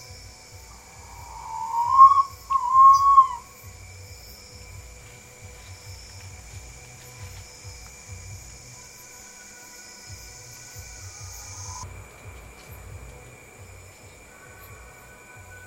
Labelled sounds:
North Moluccan Pitta (Erythropitta rufiventris)
- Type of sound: song